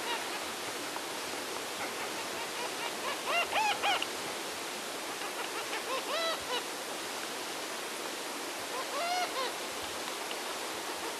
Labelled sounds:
Magellanic Woodpecker (Campephilus magellanicus)